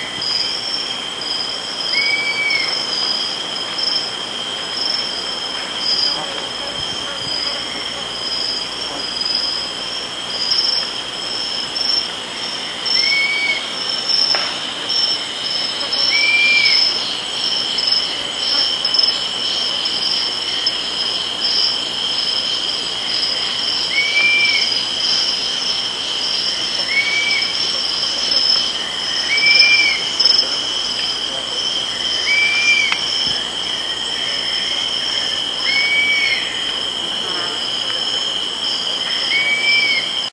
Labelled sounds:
Dusky-capped Flycatcher (Myiarchus tuberculifer)
- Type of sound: song